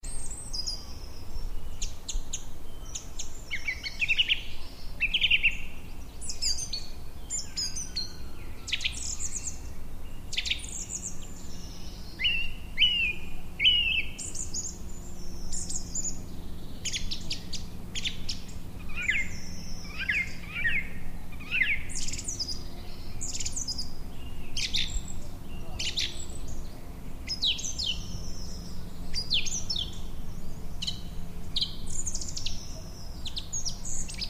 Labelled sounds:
Song Thrush (Turdus philomelos)
- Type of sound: song
- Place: Corcelles-Cormondrèche, Boudry, Canton of Neuchâtel, Switzerland
- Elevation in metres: 700
- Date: 2014-02-23 16:00